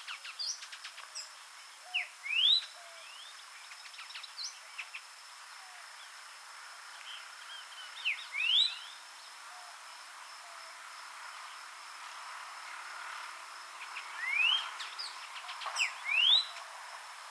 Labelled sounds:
Cinnamon-bellied Saltator (Saltator grandis)
- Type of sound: song